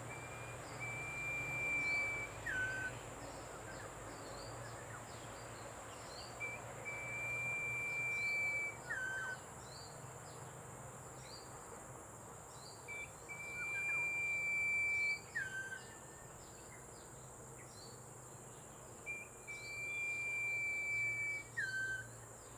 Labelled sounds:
Common Iora (Aegithina tiphia)
- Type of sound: song